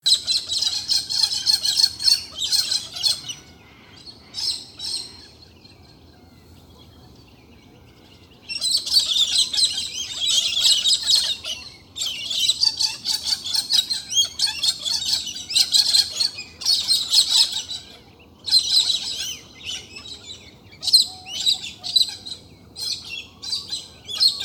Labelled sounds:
Galah (Eolophus roseicapilla)
- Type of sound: call
- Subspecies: kuhli
- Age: adult
- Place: Leanyer, City of Darwin, Northern Territory, Australia
- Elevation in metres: 10
- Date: 2022-05-11 07:51